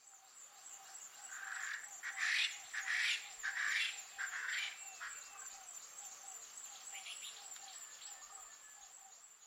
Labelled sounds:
Double-spurred Spurfowl (Pternistis bicalcaratus)
- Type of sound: song
- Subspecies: bicalcaratus
- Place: Lac Rose, Rufisque, Senegal
- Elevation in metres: 2
- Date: 2015-08-10 07:30
- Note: Rather distant bird singing early morning